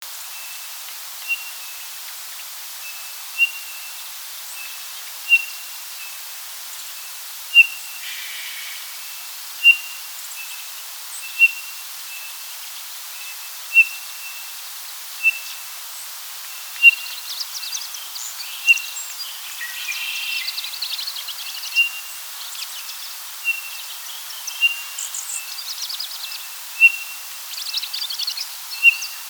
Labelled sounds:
Townsend's Solitaire (Myadestes townsendi)
- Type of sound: call
- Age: adult
- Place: Camp Polk Meadow Preserve, Sisters, Deschutes County, Oregon, United States
- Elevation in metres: 900
- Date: 2020-02-29 09:48